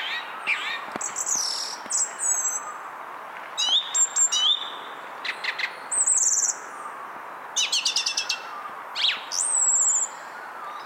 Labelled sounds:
Song Thrush (Turdus philomelos)
- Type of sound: song